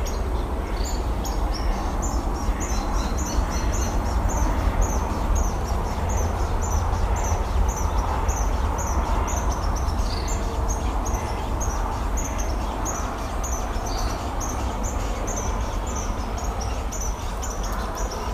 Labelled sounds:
Tropical Kingbird (Tyrannus melancholicus)